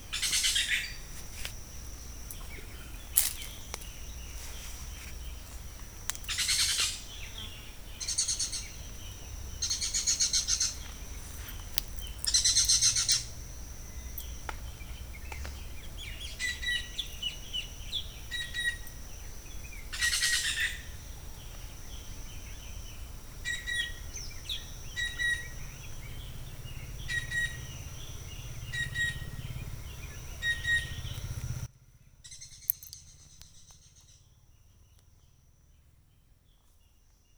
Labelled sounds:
Chestnut-winged Cuckoo (Clamator coromandus)
- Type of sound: call